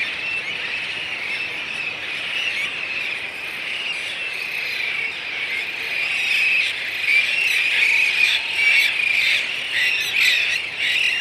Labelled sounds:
Cassin's Auklet (Ptychoramphus aleuticus)
- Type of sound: song